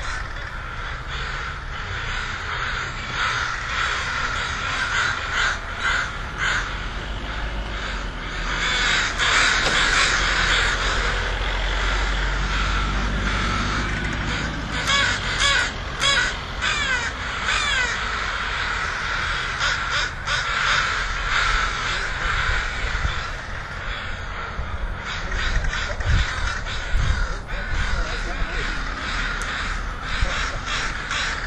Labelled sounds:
American Crow (Corvus brachyrhynchos)
- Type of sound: call